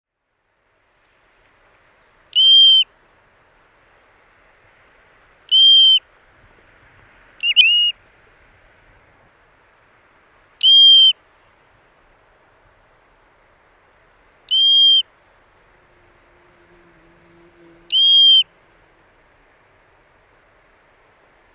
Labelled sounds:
Pacific Golden Plover (Pluvialis fulva)
- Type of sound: call
- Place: Trevozhnaya, Golden Ridge, Anadyrsky District, Chukotka Autonomous Okrug, Russian Federation
- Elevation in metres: 160
- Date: 2017-06-14 08:00
- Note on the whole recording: Female (one-note) and male (two-notes) calling at the nest site